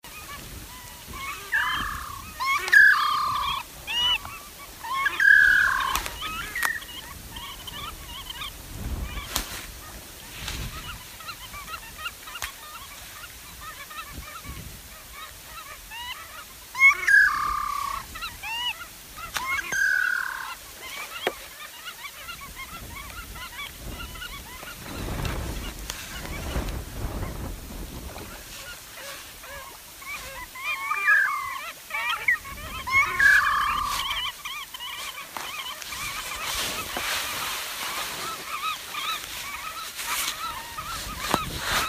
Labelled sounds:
Hooded Grebe (Podiceps gallardoi)
- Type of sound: song
- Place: Río Chico, Santa Cruz, Argentina
- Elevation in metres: 1000
- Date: 2017-01-16 16:00
- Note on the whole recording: A few individuals giving typical 'song' with cacophony of nest colony in background, closest singing bird about 30ft away. This in a few days after colony construction began and courtship displays were at their height at the time which explains the high intensity and frequency (temporally speaking) of singing. The singing birds are likely a combination of males and females. Amplified and high pass filter with Audacity